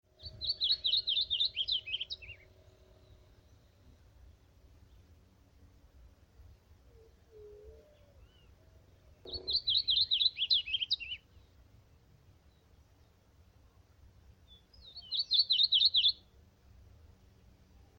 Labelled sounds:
Masked Yellowthroat (Geothlypis aequinoctialis)
- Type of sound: song
- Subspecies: velata
- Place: Departamento Colón, Entre Ríos, Argentina
- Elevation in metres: 10
- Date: 2019-09-28 07:00